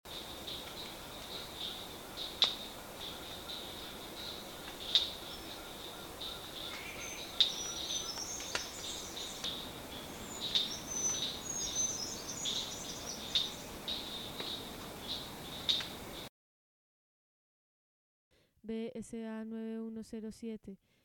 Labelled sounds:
Andean Pygmy Owl (Glaucidium jardinii)
- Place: Vereda Carrizal, Sisavita, Colombia
- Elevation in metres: 2150
- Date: 2002-04-01